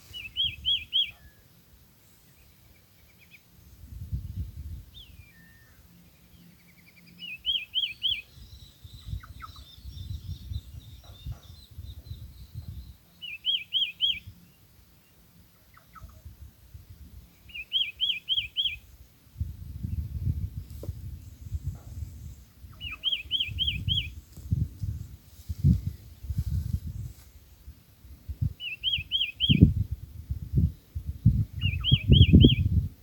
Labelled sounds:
Broad-billed Flycatcher (Myiagra ruficollis)
- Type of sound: song
- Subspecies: mimikae
- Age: adult
- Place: Fogg Dam, Litchfield Municipality, Northern Territory, Australia
- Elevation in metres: 10
- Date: 2023-11-18 09:20
- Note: clear, loud u-teeu-teeu-teeu(-teeu)